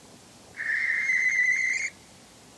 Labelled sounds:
Western Barn Owl (Tyto alba)
- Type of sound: call, flight call
- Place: Province de Boulemane, Fès-Meknès, Morocco
- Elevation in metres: 950
- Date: 2020-05-21 23:00